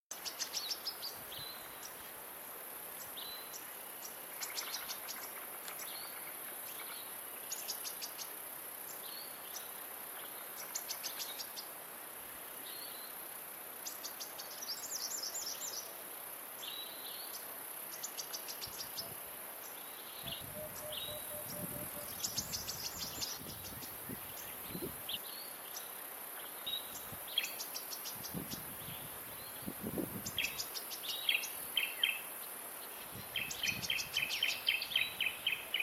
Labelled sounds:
Ashy Flycatcher (Muscicapa caerulescens)
- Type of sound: song
- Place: Port Alfred, Western District, Eastern Cape, South Africa
- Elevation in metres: 200
- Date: 2018-04-27 09:30
- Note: A typical 4 or 5 note call by the Ashy Flycatcher. Bird recorded singing from the top of a small tree in a deep valley in autumn